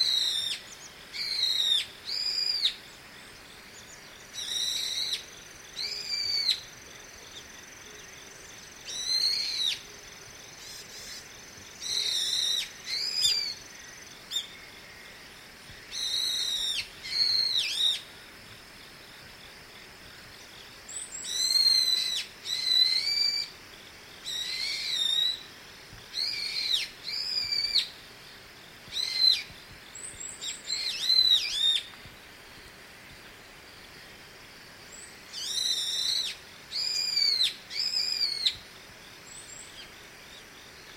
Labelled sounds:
Brown-eared Bulbul (Hypsipetes amaurotis)
- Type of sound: call